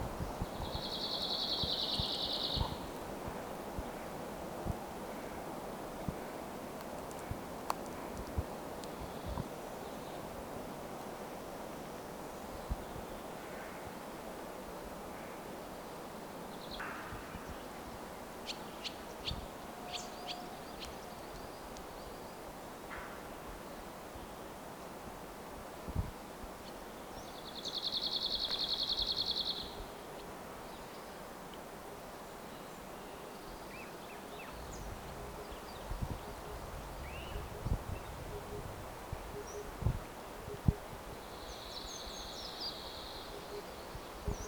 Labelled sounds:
Arctic Warbler (Phylloscopus borealis)
- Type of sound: song
- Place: Rechka Mishiha village at Baikal Ringing Station, Tankhoy, Irkutsk, Russian Federation
- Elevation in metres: 461
- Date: 2018-05-27 13:37